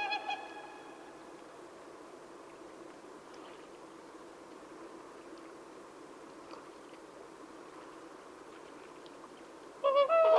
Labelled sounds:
Whooper Swan (Cygnus cygnus)